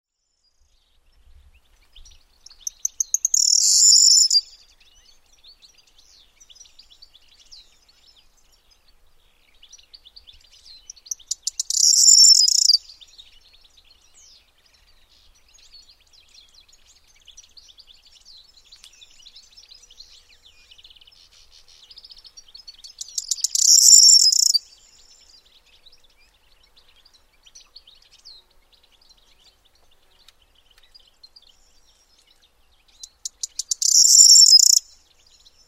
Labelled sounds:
Corn Bunting (Emberiza calandra)
- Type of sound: song
- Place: Canal Colector del Este, La Janda, Spain
- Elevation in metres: 3
- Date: 2012-03-31 15:51